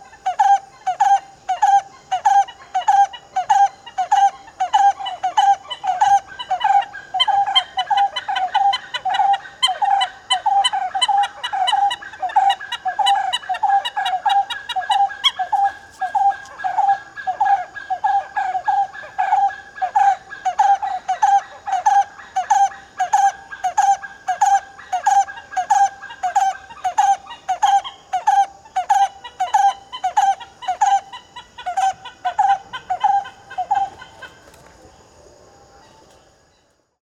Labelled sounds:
Brown-headed Barbet (Psilopogon zeylanicus)